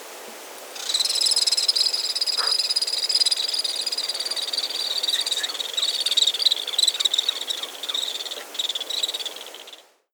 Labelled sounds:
Bogota Rail (Rallus semiplumbeus)
- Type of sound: song
- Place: Paramo de Sumapaz, Colombia
- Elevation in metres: 3800
- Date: 2019-03-08 12:30